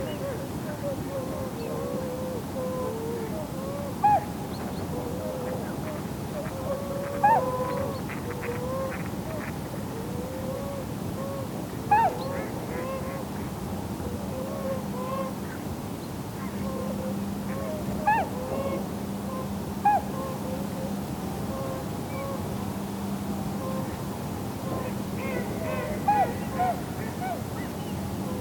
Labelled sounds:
Tundra Swan (Cygnus columbianus)
- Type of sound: call, flight call
- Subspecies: bewickii
- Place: Essen, Antwerpen, Vlaanderen, Belgium
- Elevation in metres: 20
- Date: 2020-12-08 09:00